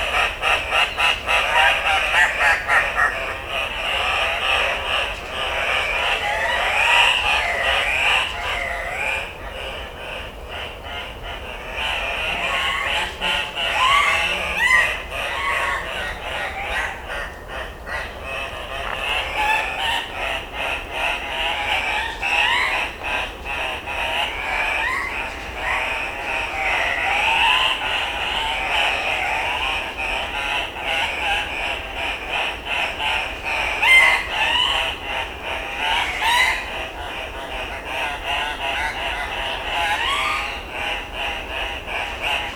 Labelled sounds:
Andean Cock-of-the-rock (Rupicola peruvianus)